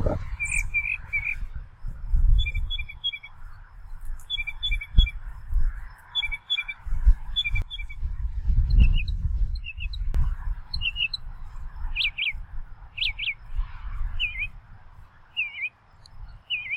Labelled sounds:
Northern Mockingbird (Mimus polyglottos)
- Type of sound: song